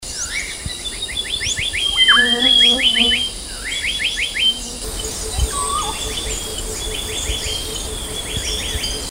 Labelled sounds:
Red-bellied Paradise Flycatcher (Terpsiphone rufiventer)
- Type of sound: call, song
- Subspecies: nigriceps
- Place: Ashanti Forest Region, Ghana
- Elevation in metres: 200
- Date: 2010-03-05
- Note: A commonly heard species in the forest